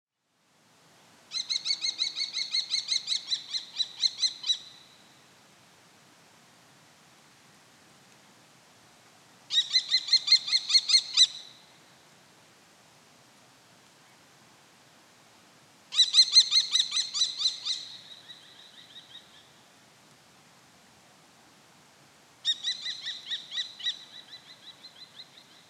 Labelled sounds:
Common Kestrel (Falco tinnunculus)
- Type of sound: call
- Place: Ludvika Municipality, Dalarna County, Sweden
- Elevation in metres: 320
- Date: 2022-05-28 21:00